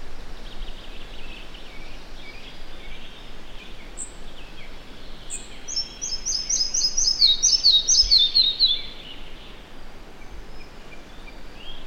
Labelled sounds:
Red-breasted Flycatcher (Ficedula parva)
- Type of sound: song